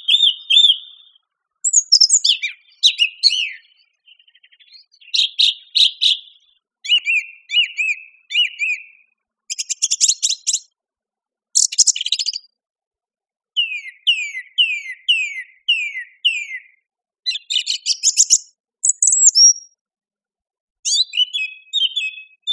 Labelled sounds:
Song Thrush (Turdus philomelos)
- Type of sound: song